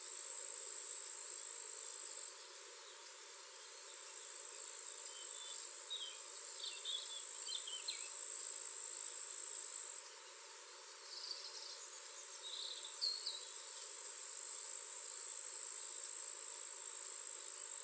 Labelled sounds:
European Robin (Erithacus rubecula)
- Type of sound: song